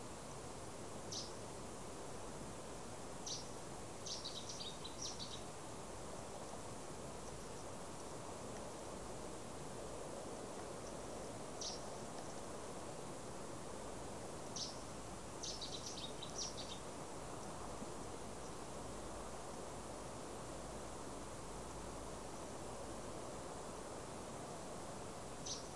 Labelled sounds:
Cetti's Warbler (Cettia cetti)
- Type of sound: song